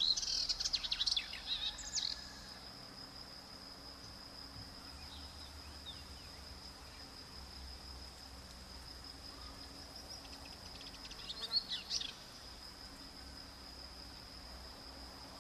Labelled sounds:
Melodious Warbler (Hippolais polyglotta)
- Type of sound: song